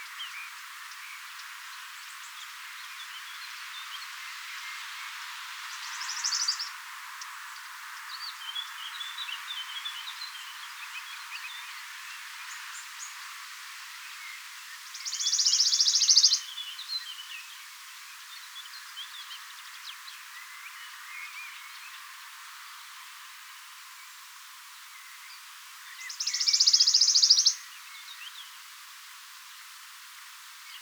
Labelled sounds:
Western Bonelli's Warbler (Phylloscopus bonelli)
- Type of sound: song